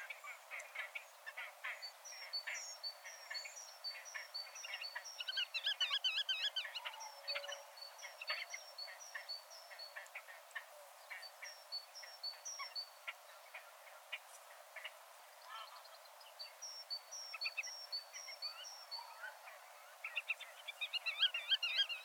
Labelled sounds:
Black-tailed Godwit (Limosa limosa)